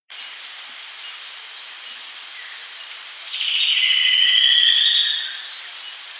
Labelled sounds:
Striped Woodcreeper (Xiphorhynchus obsoletus)
- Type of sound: song
- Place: Montsinéry-Tonnegrande, Port-Inini, French Guiana
- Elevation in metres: 10
- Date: 2017-09-04 18:30